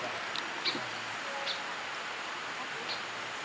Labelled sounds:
Silver-beaked Tanager (Ramphocelus carbo)
- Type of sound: call
- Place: Monte Alegre, Comunidade Tinguizal Kalunga, Goiás, Brazil
- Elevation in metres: 460
- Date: 2023-03-23 6:50